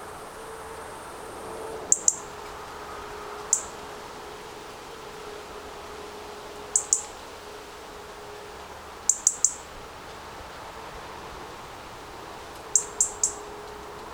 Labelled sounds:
European Robin (Erithacus rubecula)
- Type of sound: alarm call